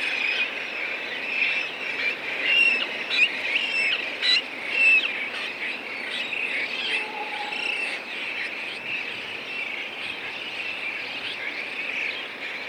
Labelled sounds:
Cassin's Auklet (Ptychoramphus aleuticus)
- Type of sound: song